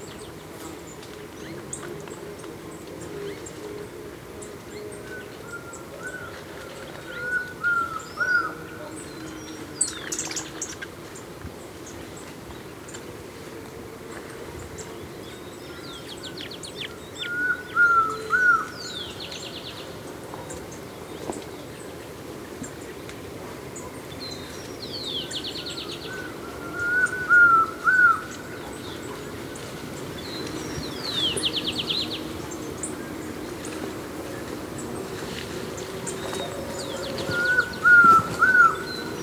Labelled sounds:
Chestnut-crowned Antpitta (Grallaria ruficapilla)
- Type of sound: song